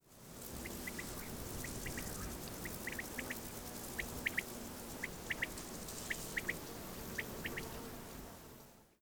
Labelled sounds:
Common Quail (Coturnix coturnix)
- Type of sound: song
- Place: Tierra de Segovia (near El Espinar), Segovia, Castilla y León, Spain
- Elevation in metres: 2000
- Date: 2017-07-14 15:55